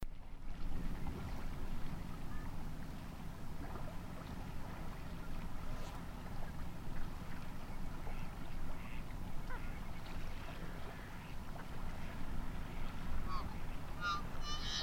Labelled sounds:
Yellow-headed Blackbird (Xanthocephalus xanthocephalus)
- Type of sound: song
- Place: Hope Lake, Glacier County, Montana, United States
- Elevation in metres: 1200
- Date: 2016-05-15 14:44